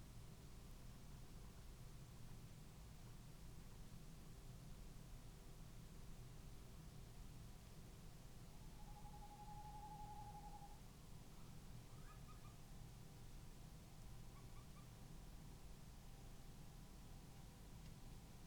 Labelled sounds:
Tawny Owl (Strix aluco)